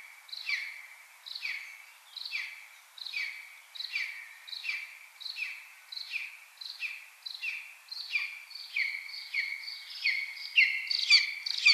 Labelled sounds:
Lesser Spotted Eagle (Clanga pomarina)
- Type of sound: call